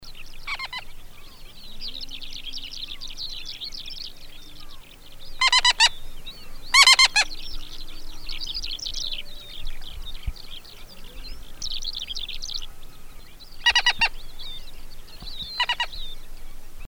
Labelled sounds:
Gull-billed Tern (Gelochelidon nilotica)
- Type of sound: flight call
- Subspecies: nilotica
- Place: Bayankhongor, Mongolia
- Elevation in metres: 1300
- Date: 2018-06-14 06:49
- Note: heavily edited cut